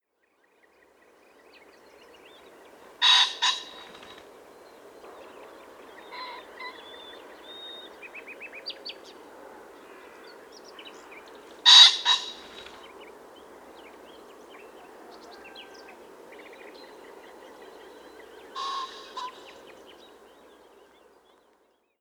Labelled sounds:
Common Pheasant (Phasianus colchicus)
- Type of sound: song
- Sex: male
- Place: Cavallino-Treporti, Venezia, Veneto, Italy
- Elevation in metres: 0
- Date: 2012-04-22 05:00